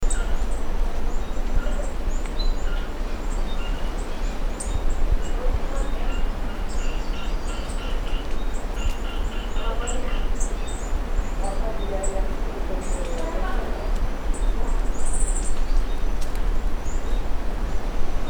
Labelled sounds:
Grey-crowned Tetraka (Xanthomixis cinereiceps)
- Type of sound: call
- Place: Antsirabe, Sambava, Antsiranana Province, Madagascar
- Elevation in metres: 1300
- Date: 2020-10-21 12:53